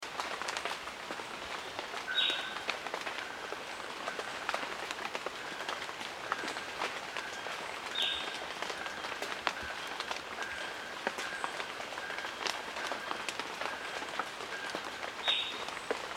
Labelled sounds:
Rufous-capped Antthrush (Formicarius colma)
- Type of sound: call
- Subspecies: ruficeps
- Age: adult
- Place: Joinville, Santa Catarina, Brazil
- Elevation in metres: 180
- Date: 2021-08-30 07:00